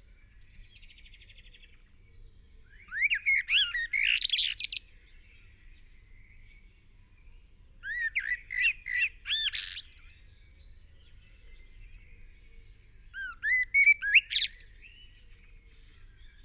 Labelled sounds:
Common Blackbird (Turdus merula)
- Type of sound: song